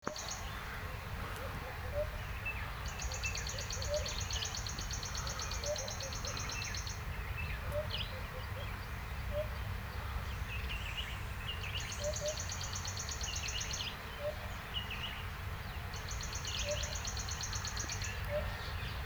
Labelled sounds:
African Hoopoe (Upupa africana)
- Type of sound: call
- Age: adult
- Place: Kopane Nokeng, Bloemfontein, Free State, South Africa
- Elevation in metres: 1300
- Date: 2021-11-13 07:30